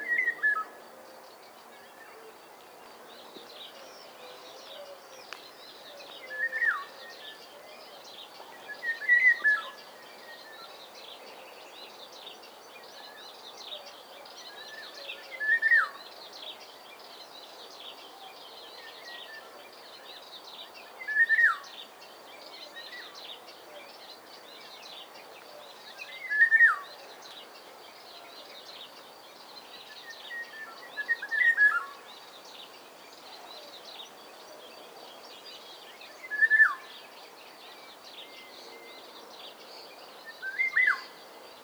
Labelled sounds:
Eurasian Golden Oriole (Oriolus oriolus)
- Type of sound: song